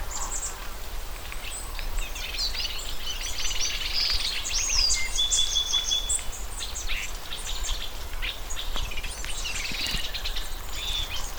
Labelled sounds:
Bewick's Wren (Thryomanes bewickii)